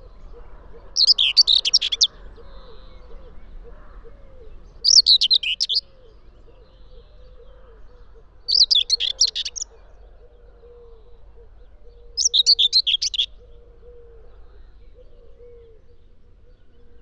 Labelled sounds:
Common Whitethroat (Curruca communis)
- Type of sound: song